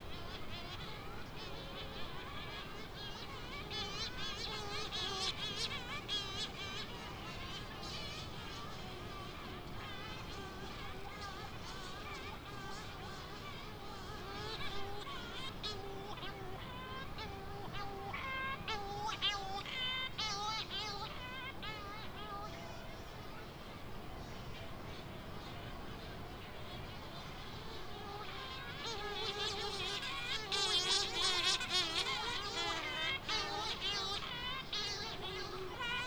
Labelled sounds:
Cory's Shearwater (Calonectris borealis)
- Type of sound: nocturnal flight call, song
- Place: Fajã da Serreta, Angra do Heroísmo, Azores, Portugal
- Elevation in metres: 50
- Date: 2022-04-30 20:40